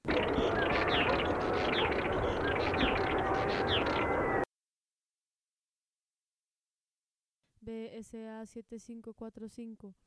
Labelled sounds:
Apolinar's Wren (Cistothorus apolinari)
- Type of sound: dueto
- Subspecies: apolinari
- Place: Humedal de Tibanica, Bosa, Bogotá D.C., Colombia
- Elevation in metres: 2546
- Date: 2000-06-01